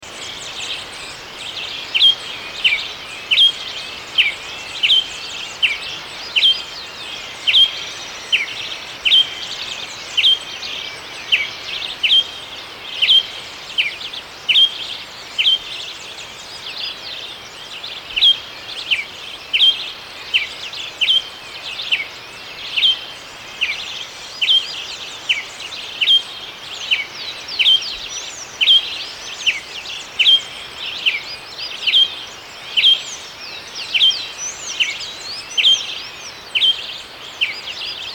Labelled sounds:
Velvety Black Tyrant (Knipolegus nigerrimus)
- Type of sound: call
- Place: Santa Catarina; Salto do Pirai, near Joinville, Brazil
- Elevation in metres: 160
- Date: 1997-12-12
- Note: Previously published on AVoCet as AV8165. Certainty: 100%. ID determined by: seen. GPS: estimate from Google Earth. in background